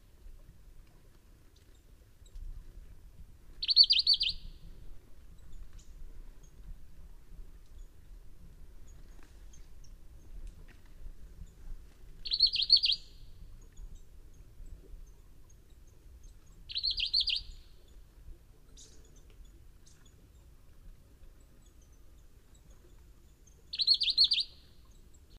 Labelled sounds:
Rufous-throated Wren-Babbler (Spelaeornis caudatus)
- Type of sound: song